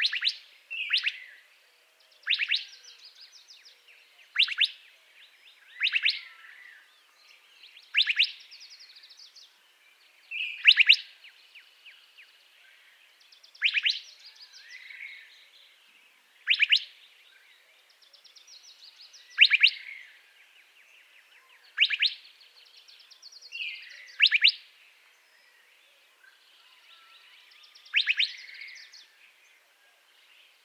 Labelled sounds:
Curve-billed Thrasher (Toxostoma curvirostre)